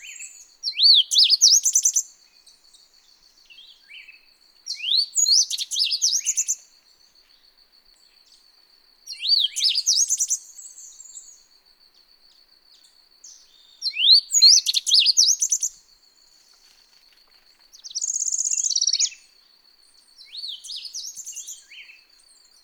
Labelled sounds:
Tricolored Brushfinch (Atlapetes tricolor)
- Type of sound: song